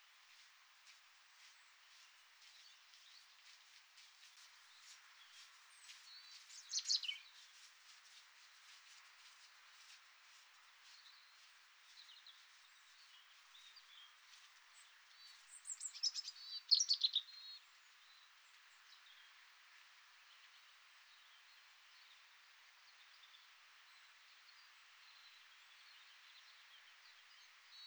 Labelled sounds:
European Robin (Erithacus rubecula)